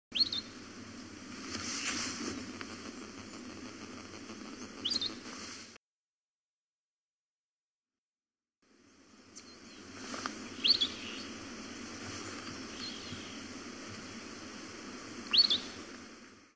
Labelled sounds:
Sombre Greenbul (Andropadus importunus)
- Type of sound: call
- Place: Phinda Private Game Reserve, KwaZulu-Natal, South Africa
- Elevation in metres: 60
- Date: 2020-05-31 07:12
- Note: mystery bird, calling repetively while watching live stream from Phinda Private Game Reserve, KwaZulu-Natal